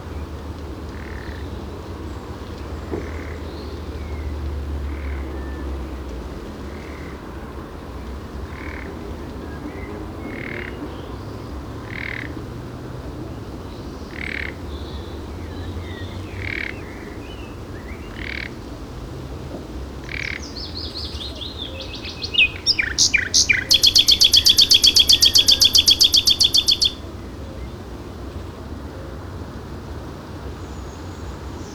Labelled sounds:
Common Nightingale (Luscinia megarhynchos)
- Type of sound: song